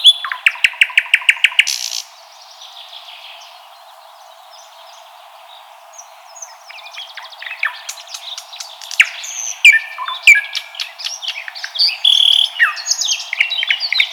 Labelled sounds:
Thrush Nightingale (Luscinia luscinia)
- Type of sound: song